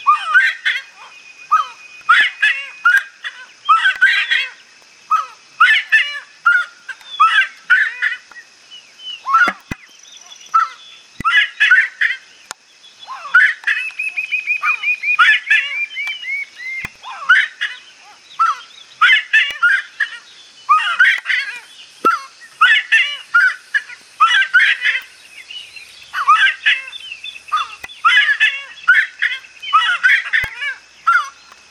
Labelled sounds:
Giant Wood Rail (Aramides ypecaha)
- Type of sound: song